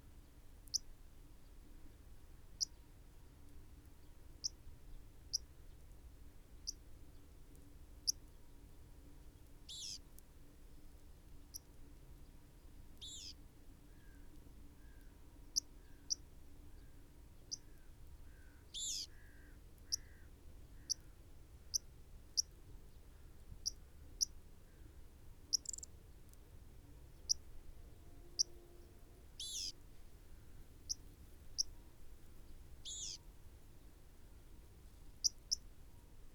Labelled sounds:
Corn Bunting (Emberiza calandra)
- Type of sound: call